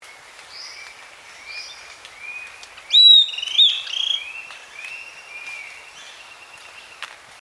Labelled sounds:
Southern Antpipit (Corythopis delalandi)
- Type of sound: song
- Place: Green Trail, Reserva Ecológica de Guapiaçu, RJ, Brazil
- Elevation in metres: 170
- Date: 2017-11-12 08:00
- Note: From understory of mid-successional Atlantic forest, about 30ft away